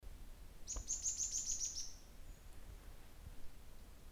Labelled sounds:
Streaked Xenops (Xenops rutilans)
- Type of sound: song
- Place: Prefectura de Garabí, Corrientes, Argentina
- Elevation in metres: 40
- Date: 2011-07-21 19:00